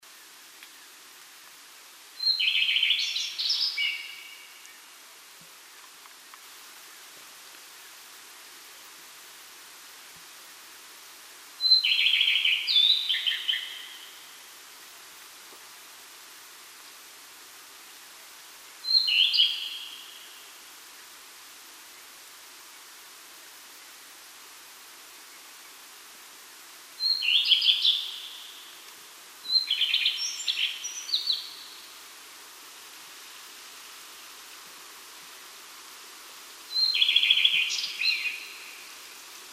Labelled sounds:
Common Redstart (Phoenicurus phoenicurus)
- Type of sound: song
- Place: Syktyvdinsky District, Komi, Russian Federation
- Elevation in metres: 70
- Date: 2002-06-15 01:00